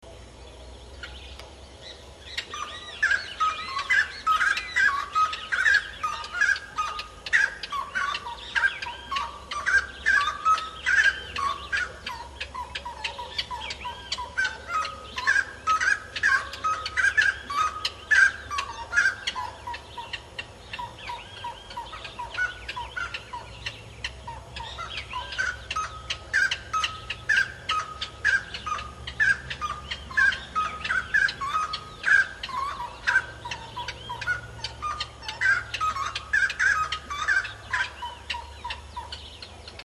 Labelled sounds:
Grey-cowled Wood Rail (Aramides cajaneus)
- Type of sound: song
- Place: Minas, Uruguay
- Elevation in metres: 00
- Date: 2006-11-11 7:40